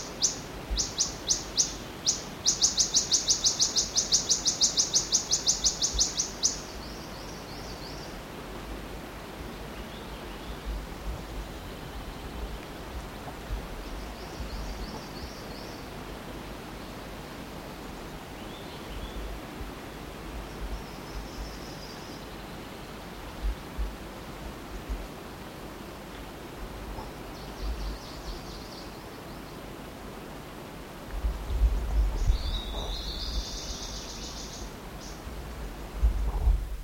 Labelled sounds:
Chinese Leaf Warbler (Phylloscopus yunnanensis)
- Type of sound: song